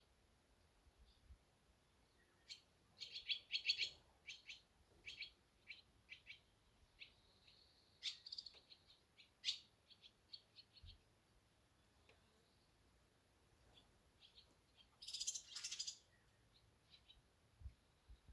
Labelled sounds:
Barn Swallow (Hirundo rustica)
- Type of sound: song
- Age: adult
- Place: Caccuri (near Santa Rania), Provincia di Crotone, Calabria, Italy
- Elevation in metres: 460
- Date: 2021-05-30 13:00